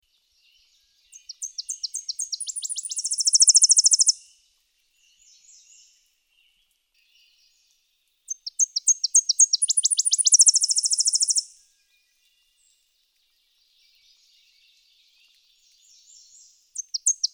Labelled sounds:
Tennessee Warbler (Leiothlypis peregrina)
- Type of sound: song
- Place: Beardsley Brook Road, Aroostook Co., Maine, United States
- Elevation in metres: 230
- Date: 2011-05-29 06:55